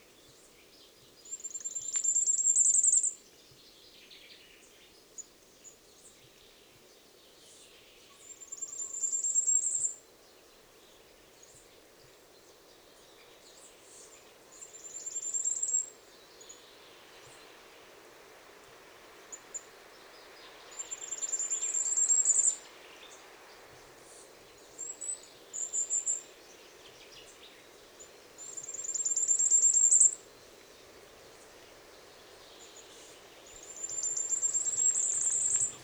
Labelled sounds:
Common Firecrest (Regulus ignicapilla)
- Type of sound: song
- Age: adult
- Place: Arrondissement de Prades (near Arboussols), Pyrénées-Orientales, Occitanie, France
- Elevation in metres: 650
- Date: 2021-03-29 11:42